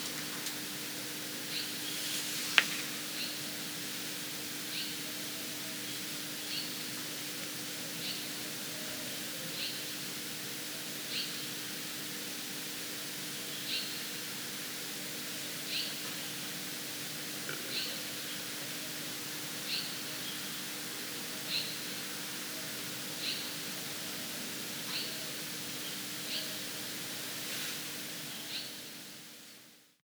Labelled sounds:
Austral Thrush (Turdus falcklandii)